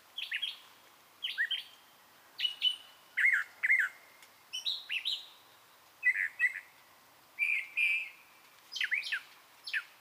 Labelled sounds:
Brown Thrasher (Toxostoma rufum)
- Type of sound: song